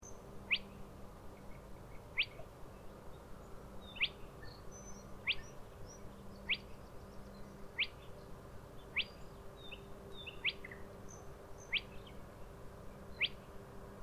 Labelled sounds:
Spotted Crake (Porzana porzana)
- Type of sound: song
- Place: Gmina Czarna (near Grabiny), Dębica County, Podkarpackie Voivodeship, Poland
- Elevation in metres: 180
- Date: 2023-04-22 21:00